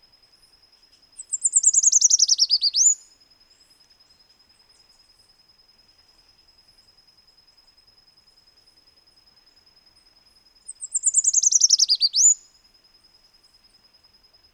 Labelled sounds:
Choco Vireo (Vireo masteri)
- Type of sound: song